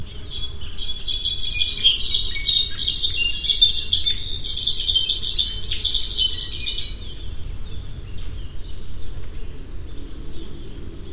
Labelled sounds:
Brown-backed Solitaire (Myadestes occidentalis)
- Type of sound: song
- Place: Mex DF entrance Desierto de los Leones, Mexico
- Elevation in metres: 2900
- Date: 2014-02-23 09:00